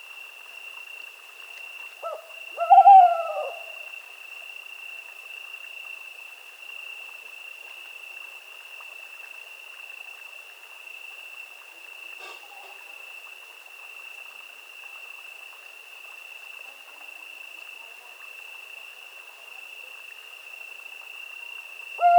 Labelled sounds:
Tawny Owl (Strix aluco)
- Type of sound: call